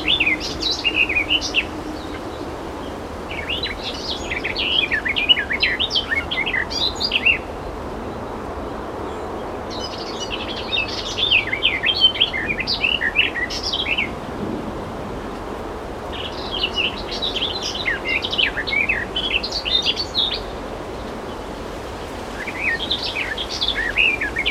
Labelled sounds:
Garden Warbler (Sylvia borin)
- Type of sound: song